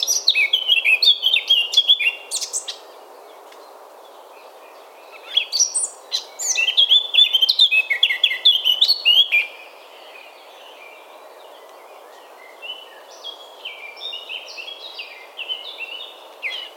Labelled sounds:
Eurasian Blackcap (Sylvia atricapilla)
- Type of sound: song